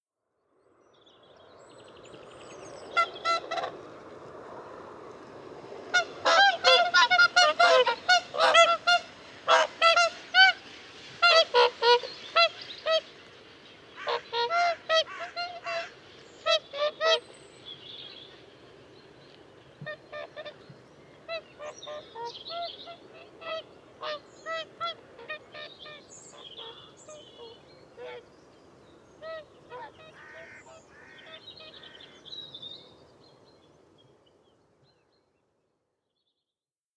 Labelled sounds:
Whooper Swan (Cygnus cygnus)
- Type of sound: flight call
- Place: Ireland (near Cobh), Cork, County Cork, Ireland
- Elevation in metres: 30
- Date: 2021-03-04 08:00